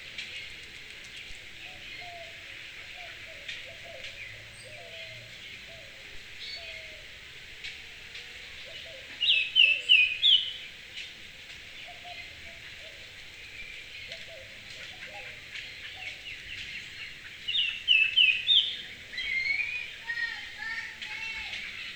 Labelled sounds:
Baltimore Oriole (Icterus galbula)
- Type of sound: song